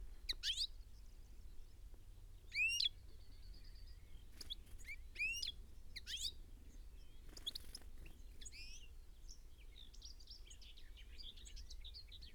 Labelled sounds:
European Goldfinch (Carduelis carduelis)
- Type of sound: call
- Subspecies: carduelis
- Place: Ryedale District (near West Lutton), North Yorkshire, England, United Kingdom
- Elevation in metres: 100
- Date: 2015-05-25 07:43
- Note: Goldfinch call ... not filtered ... parabolic